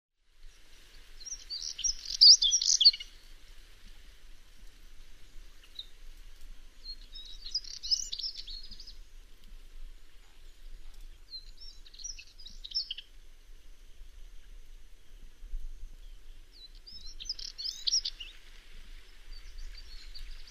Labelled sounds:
Madagascar Stonechat (Saxicola sibilla)
- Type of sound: song
- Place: Andasibe-Mantadia National Park, Toamasina, Madagascar
- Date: 2012-10-26 15:00